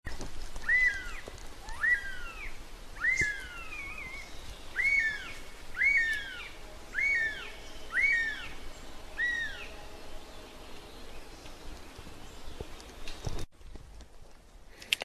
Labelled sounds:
Grey-lined Hawk (Buteo nitidus)
- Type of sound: call
- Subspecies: nitidus
- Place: Cerro Blanco Reserva, Guayas, Ecuador
- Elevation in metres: 200
- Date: 2007-08-01 8:55